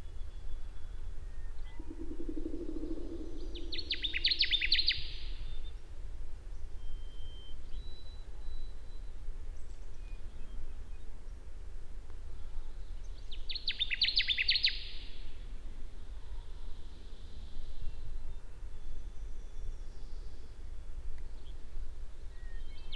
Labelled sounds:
Connecticut Warbler (Oporornis agilis)
- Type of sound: song